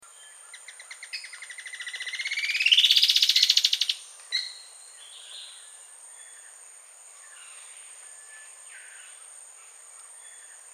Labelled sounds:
Striped Woodcreeper (Xiphorhynchus obsoletus)
- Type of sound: call, song
- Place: Cristalino Jungle Lodge, MT, Brazil
- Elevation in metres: 250
- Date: 2009-09-18 10:00